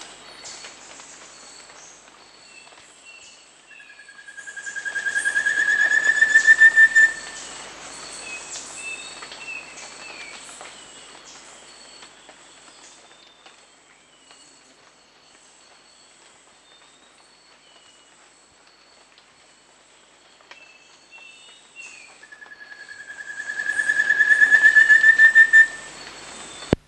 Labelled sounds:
Black-headed Antthrush (Formicarius nigricapillus)
- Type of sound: song